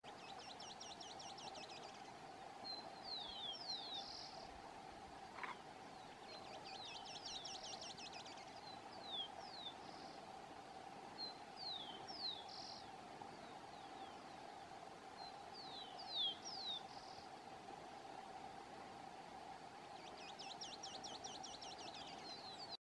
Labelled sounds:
Maquis Canastero (Asthenes heterura)
- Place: Valle Colorado, Valle Grande, Jujuy, Argentina
- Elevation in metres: 3400
- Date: 2022-02-28